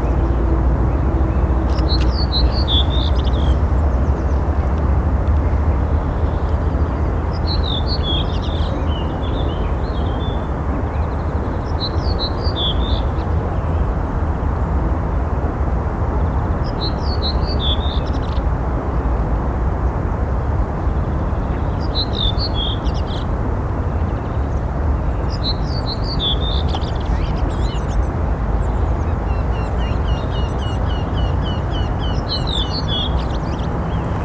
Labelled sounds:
Redwing (Turdus iliacus)
- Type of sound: song